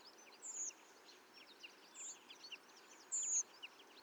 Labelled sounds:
Redwing (Turdus iliacus)
- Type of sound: flight call
- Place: La Hague, Manche, Normandie, France
- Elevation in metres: 80
- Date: 2020-10-12 09:00
- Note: Migrateurs